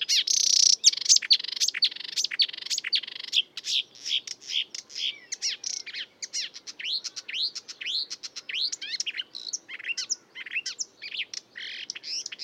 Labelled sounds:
Marsh Warbler (Acrocephalus palustris)
- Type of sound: song